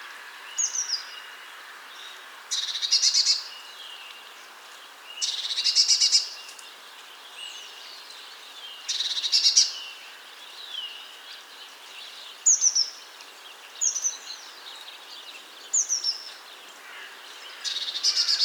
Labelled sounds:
Eurasian Blue Tit (Cyanistes caeruleus)
- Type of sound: alarm call